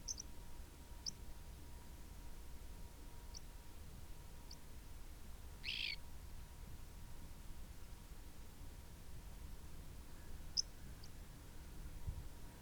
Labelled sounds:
Corn Bunting (Emberiza calandra)